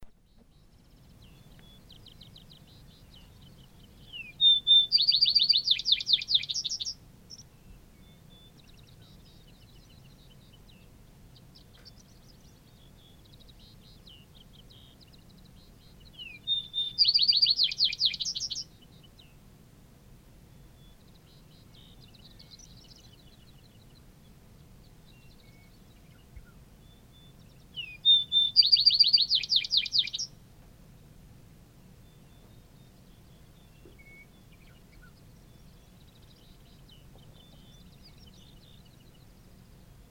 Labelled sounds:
Vesper Sparrow (Pooecetes gramineus)
- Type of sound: song
- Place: Kevin Rim, Toole County, Montana, United States
- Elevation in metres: 1200
- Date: 2015-05-10 06:08